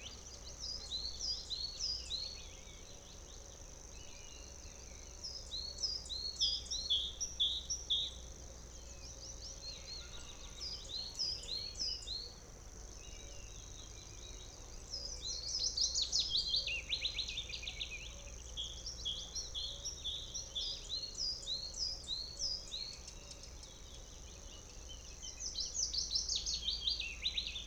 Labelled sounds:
Common Grasshopper Warbler (Locustella naevia)
- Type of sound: song